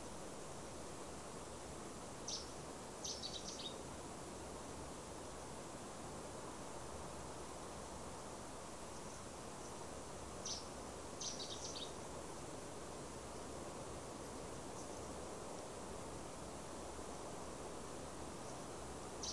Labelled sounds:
Cetti's Warbler (Cettia cetti)
- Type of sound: song